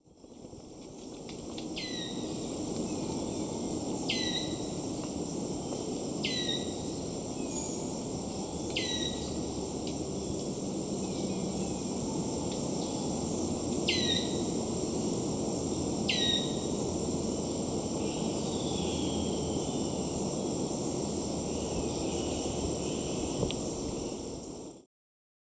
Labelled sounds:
Tawny-winged Woodcreeper (Dendrocincla anabatina)
- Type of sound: call
- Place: Carara, San José, Costa Rica
- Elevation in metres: 220
- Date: 2017-04-26 10:30
- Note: FIlter added t reduce environment noise